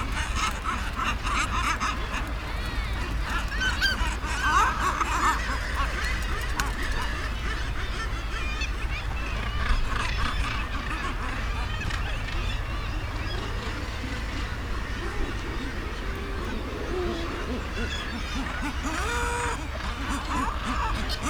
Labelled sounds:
Common Murre (Uria aalge)
- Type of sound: call